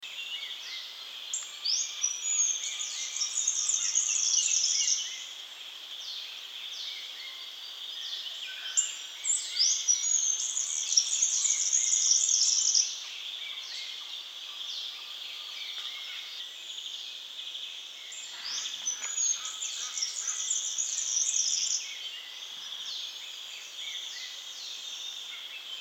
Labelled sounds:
Loveridge's Sunbird (Cinnyris loveridgei)
- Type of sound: song
- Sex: male
- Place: Uluguru Mts. Above Tegetero Mission, Tanzania
- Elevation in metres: 1350
- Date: 2017-10-12 10:59